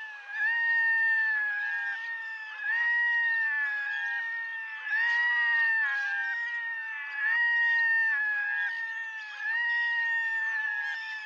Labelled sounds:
Red-throated Loon (Gavia stellata)